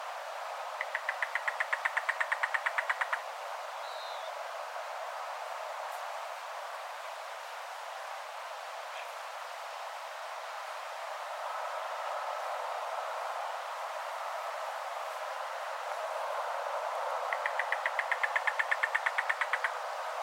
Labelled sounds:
Yellow-billed Cuckoo (Coccyzus americanus)
- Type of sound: call
- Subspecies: occidentalis
- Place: Hotchkiss, Colorado, United States
- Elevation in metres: 1616
- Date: 2008-07-21 7:40
- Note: recording acquired next to nest. Adult nervous because of recordist's presence